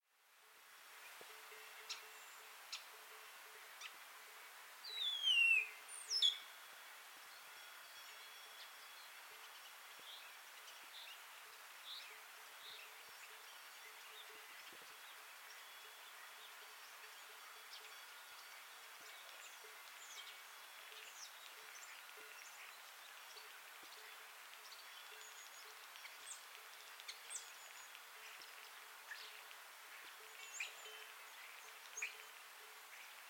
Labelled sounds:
Spotless Starling (Sturnus unicolor)
- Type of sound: song, Mimicking Passer domesticus, Serinus serinus, Saxicola rubicola
- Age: adult
- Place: Villablino (near Cabrillanes), León, Castilla y León, Spain
- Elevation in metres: 1300
- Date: 2022-11-27 10:30